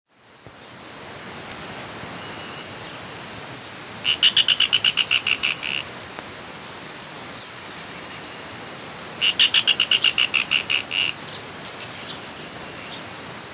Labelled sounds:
White-bellied Spinetail (Mazaria propinqua)
- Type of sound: song
- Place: Pastaza: Isla Sharamentsa, Río Pastaza, Ecuador
- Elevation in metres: 260
- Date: 1996-10-23 06:20